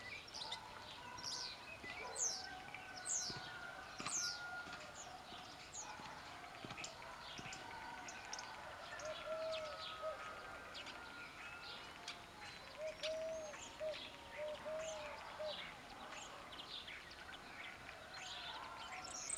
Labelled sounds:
Common Starling (Sturnus vulgaris)
- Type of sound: song